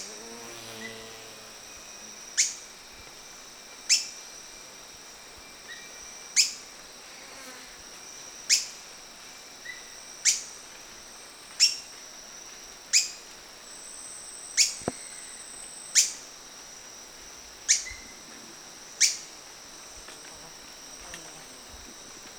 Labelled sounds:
Rufous-rumped Foliage-gleaner (Philydor erythrocercum)
- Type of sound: call